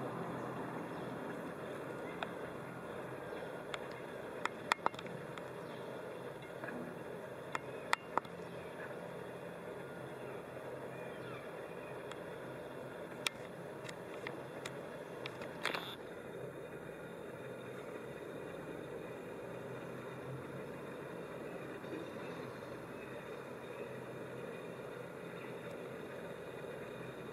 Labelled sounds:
Crested Honey Buzzard (Pernis ptilorhynchus)
- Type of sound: call